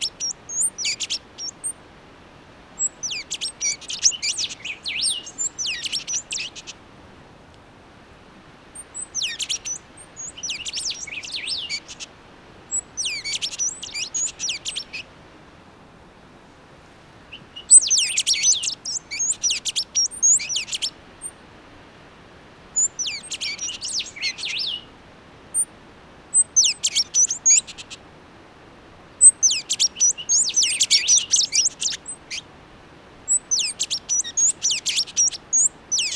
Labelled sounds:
Cochabamba Mountain Finch (Poospiza garleppi)